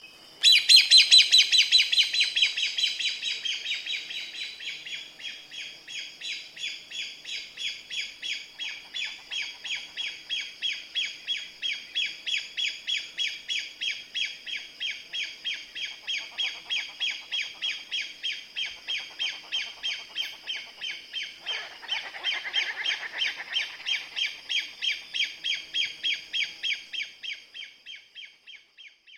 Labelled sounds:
African Pied Hornbill (Lophoceros fasciatus)
- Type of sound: flight call
- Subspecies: semifasciatus
- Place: Parc National d'Azagny, Ivory Coast
- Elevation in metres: 10
- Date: 2017-05-02 10:00